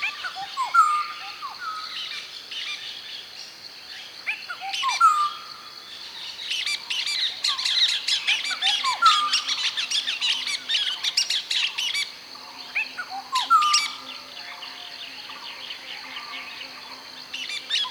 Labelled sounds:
Black-hooded Oriole (Oriolus xanthornus)
- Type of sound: song